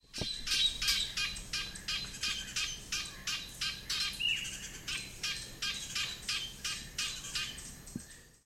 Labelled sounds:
Yellow-backed Oriole (Icterus chrysater)
- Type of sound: call
- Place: Panama Rainforest Discovery Centre, Panama
- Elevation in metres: 70
- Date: 2018-07-09 12:00
- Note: Two feeding and calling from cecropias at RDC verandah